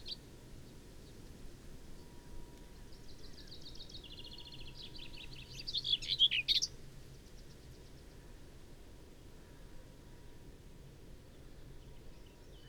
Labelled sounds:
Common Whitethroat (Curruca communis)
- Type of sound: song